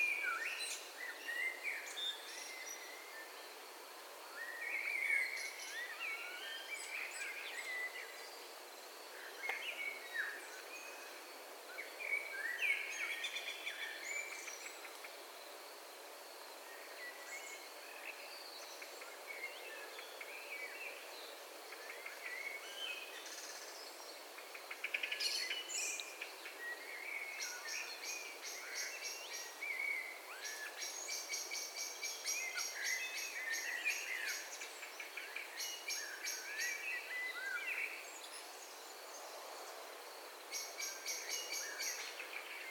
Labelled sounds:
Common Blackbird (Turdus merula)